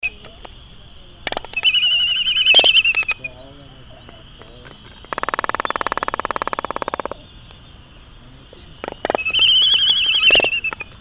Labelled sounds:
Laysan Albatross (Phoebastria immutabilis)
- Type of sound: call, song
- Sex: female, male
- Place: Sand Island Midway Atoll, United States
- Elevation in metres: 10
- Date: 2012-03-16 18:35
- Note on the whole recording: Laysan albatross group dance ... open mics ... some windblast